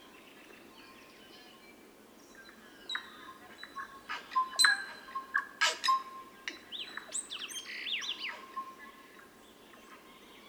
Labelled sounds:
Tui (Prosthemadera novaeseelandiae)
- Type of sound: song